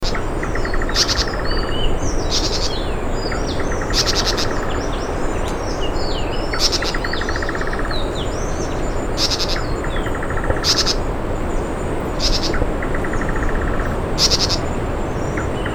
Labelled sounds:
Malagasy Paradise Flycatcher (Terpsiphone mutata)
- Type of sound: call
- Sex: female
- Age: adult
- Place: Antsiranana Urban, Antsiranana Province, Madagascar
- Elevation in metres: 40
- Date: 2020-09-25 17:30